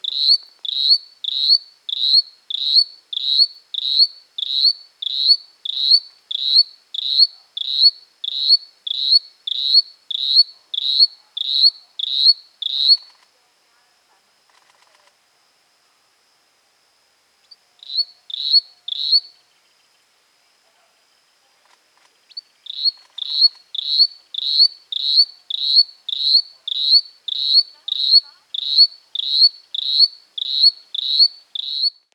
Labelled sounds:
Dalat Bush Warbler (Locustella idonea)
- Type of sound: song
- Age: adult
- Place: Ho Tuyen Lam, Da Lat, Vietnam
- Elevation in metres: 1400
- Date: 2024-01-04 17:00